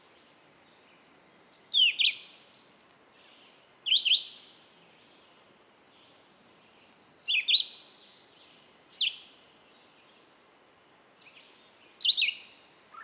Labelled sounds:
Red-eyed Vireo (Vireo olivaceus)
- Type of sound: song
- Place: Bankhead National Forest, NW Road, Lawrence County, Alabama, United States
- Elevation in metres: 260
- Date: 2018-04-23 08:00
- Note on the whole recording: Singing bird in mixed forest at a height of about 15 feet above ground and 20 feet distance to recordist